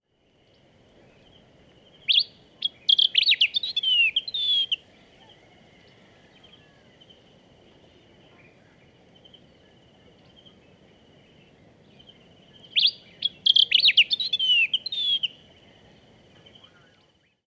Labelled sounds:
Sombre Greenbul (Andropadus importunus)
- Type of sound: song
- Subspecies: oleaginus
- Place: Uthswayelo Lodge/Amangwane Camp, Kosi Bay, South Africa
- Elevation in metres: 60
- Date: 2017-03-12 07:17